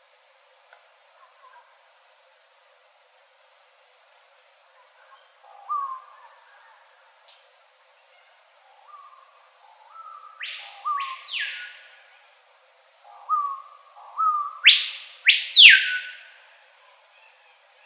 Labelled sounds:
Screaming Piha (Lipaugus vociferans)